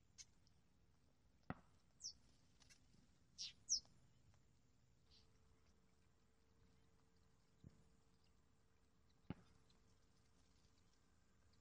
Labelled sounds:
Black-headed Weaver (Ploceus melanocephalus)